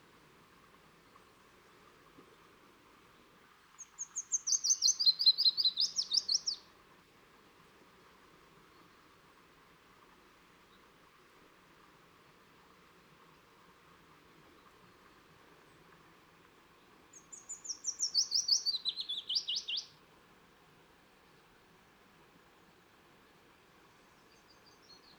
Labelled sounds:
Willow Warbler (Phylloscopus trochilus)
- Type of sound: song